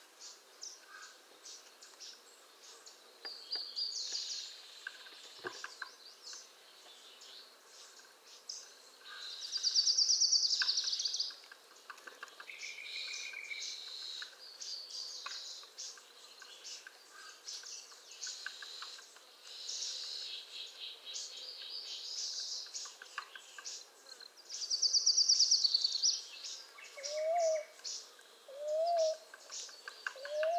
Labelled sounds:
Common Ground Dove (Columbina passerina)
- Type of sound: song